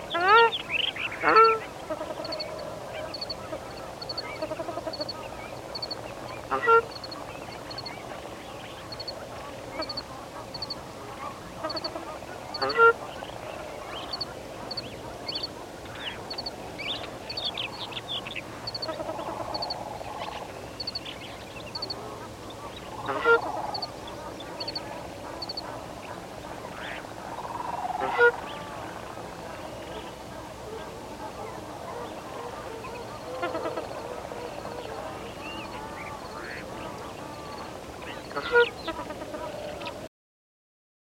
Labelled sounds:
South African Shelduck (Tadorna cana)
- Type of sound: call